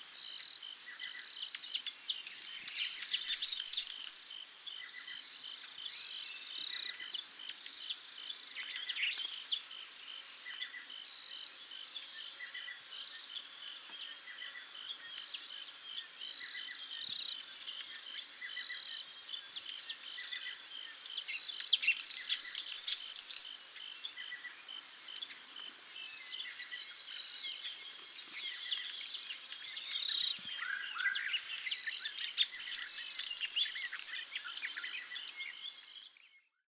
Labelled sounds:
Bronzy Sunbird (Nectarinia kilimensis)
- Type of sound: song
- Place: Entrance road Nyika NP, Malawi
- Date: 2017-12-12 06:45